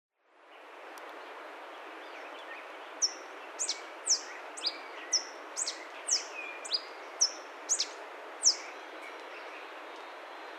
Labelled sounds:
Buff-throated Warbling Finch (Microspingus lateralis)
- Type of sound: song
- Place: Delfim Moreira, Delfim Moreira, Minas Gerais, Brazil
- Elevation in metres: 1800
- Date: 2015-01-18 10:53